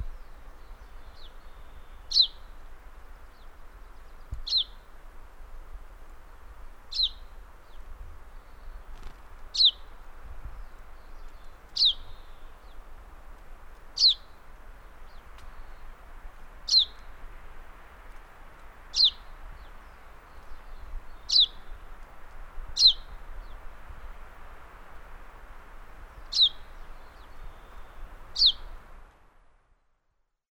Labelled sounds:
Painted Whitestart (Myioborus pictus)
- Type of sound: call